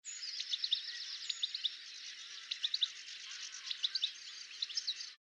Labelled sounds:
European Goldfinch (Carduelis carduelis)
- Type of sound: call
- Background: Winterkoning)
- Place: Zouweboezem, Zuid-Holland, Netherlands
- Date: 2007-05-19 06:45